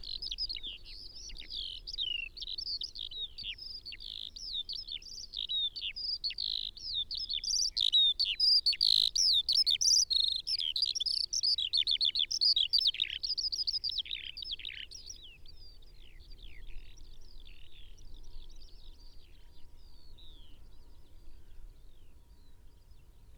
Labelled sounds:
Eurasian Skylark (Alauda arvensis)
- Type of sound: song
- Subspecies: arvensis
- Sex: male
- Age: adult
- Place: Ryedale District (near West Lutton), North Yorkshire, England, United Kingdom
- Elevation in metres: 120
- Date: 2023-06-28 07:16